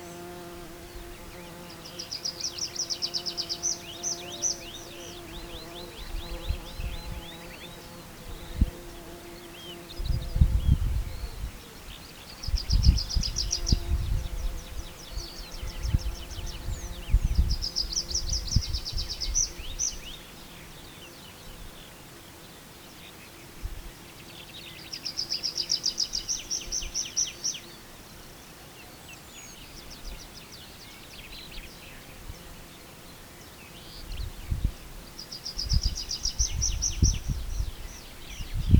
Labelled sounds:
Tree Pipit (Anthus trivialis)
- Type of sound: song